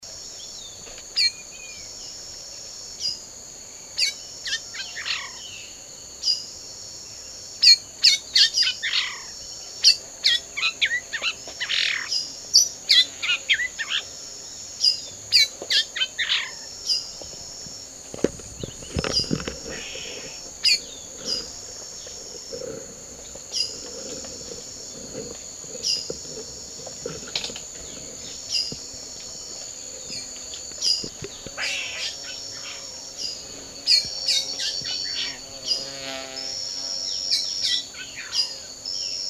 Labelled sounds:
Blue-grey Saltator (Saltator coerulescens)
- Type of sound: call, song, subsong
- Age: adult
- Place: Bosque Ripario Rio Bodoquero - Vd San Jorge; Morelia, Caquetá, Colombia
- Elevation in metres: 240
- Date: 2022-01-01 07:00